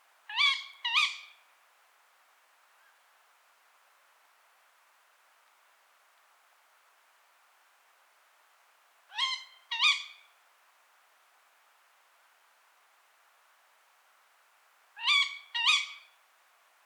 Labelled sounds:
Tawny Owl (Strix aluco)
- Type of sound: alarm call, call
- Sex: female
- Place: Bieszczadzki NP, Lesko County, Podkarpackie Voivodeship, Poland
- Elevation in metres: 750
- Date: 2020-05-18 23:15